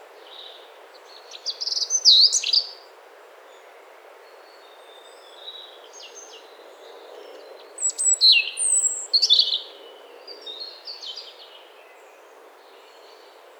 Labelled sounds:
European Robin (Erithacus rubecula)
- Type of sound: song